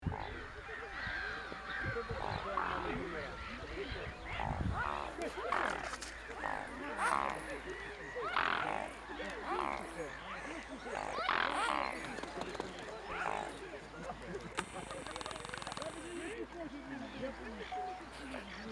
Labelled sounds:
Mute Swan (Cygnus olor)
- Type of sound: call
- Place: Medyn, Pidvolochys'kyi district, Ternopil's'ka oblast, Ukraine
- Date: 2021-04-18 17:58